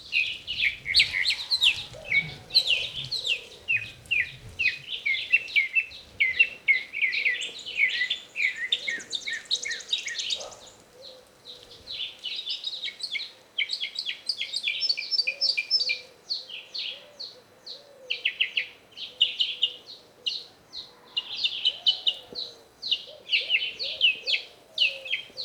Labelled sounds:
Northern Mockingbird (Mimus polyglottos)